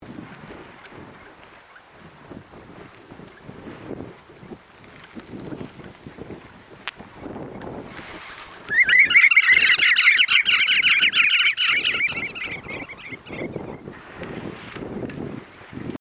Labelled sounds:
Rufous-bellied Seedsnipe (Attagis gayi)
- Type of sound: call
- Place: Laguna BAX31, Meseta Lago Buenos Aires, Santa Cruz, Argentina
- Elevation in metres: 1400
- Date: 2018-01-18 13:30
- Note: Calls of a small flock of 5 birds upon flushing from ground, initially at about 30ft and flying away. Soft cluck calls can be heard for the first few seconds of the recording before the birds flush